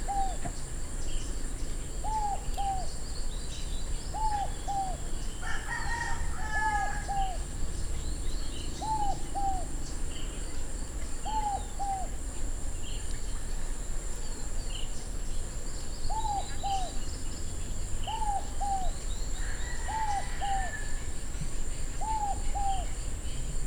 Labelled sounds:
Inca Dove (Columbina inca)
- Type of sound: song